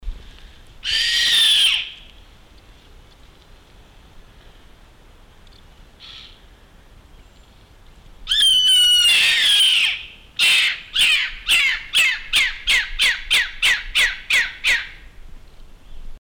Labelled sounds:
Chimango Caracara (Milvago chimango)
- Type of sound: alarm call, call
- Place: Lapataia, Ushuaia, Tierra del Fuego, Argentina
- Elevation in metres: 10
- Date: 2005-01-06 09:00